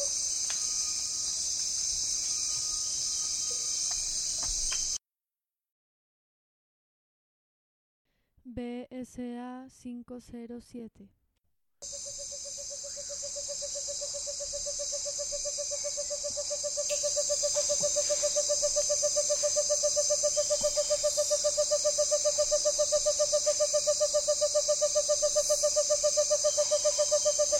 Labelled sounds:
Tawny-bellied Screech Owl (Megascops watsonii)